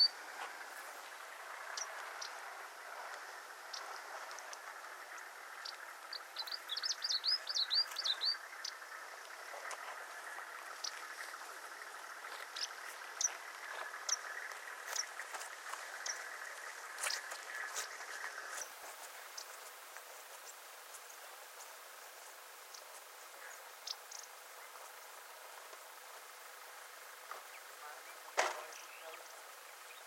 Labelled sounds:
Red-faced Crombec (Sylvietta whytii)